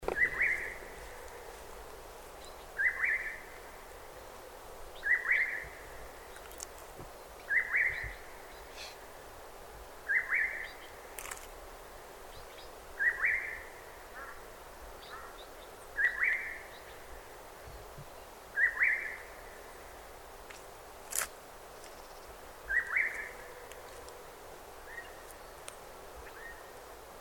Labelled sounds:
Black-streaked Scimitar Babbler (Erythrogenys gravivox)
- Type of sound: song
- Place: Shuangdi Village, Jincheng, Shanxi, China
- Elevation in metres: 1100
- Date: 2021-02-13 09:30